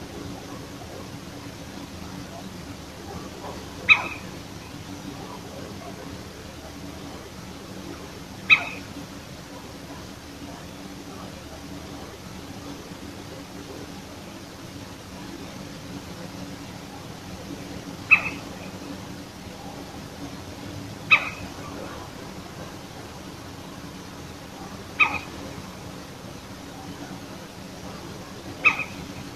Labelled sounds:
Little Owl (Athene noctua)
- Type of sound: call